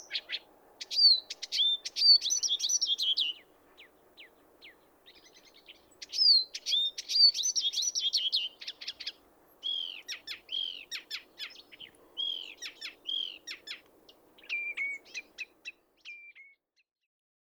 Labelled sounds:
Blyth's Reed Warbler (Acrocephalus dumetorum)
- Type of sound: song